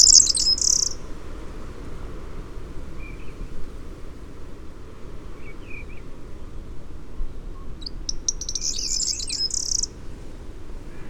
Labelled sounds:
Corn Bunting (Emberiza calandra)
- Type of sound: song